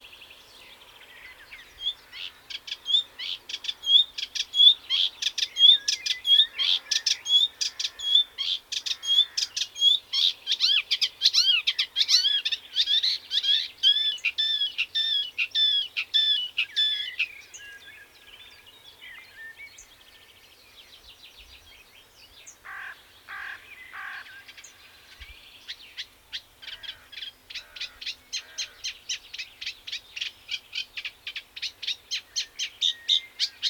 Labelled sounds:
Eurasian Reed Warbler (Acrocephalus scirpaceus)
- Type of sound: song
- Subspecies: scirpaceus
- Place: Neeracherried ZH, Switzerland
- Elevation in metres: 400
- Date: 2012-06-17 09:26
- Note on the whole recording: Very variable individual, slightly approaching Marsh Warbler and imitating elements from Icterine Warbler